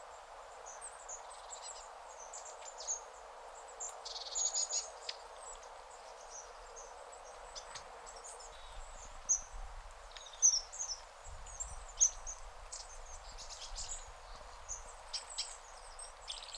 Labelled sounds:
Willow Tit (Poecile montanus)